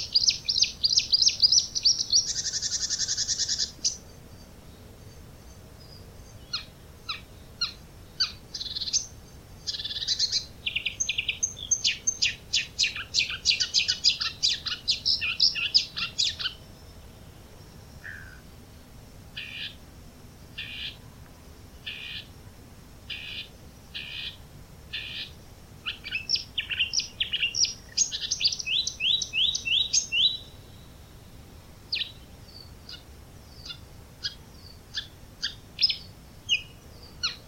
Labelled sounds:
Marsh Warbler (Acrocephalus palustris)
- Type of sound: song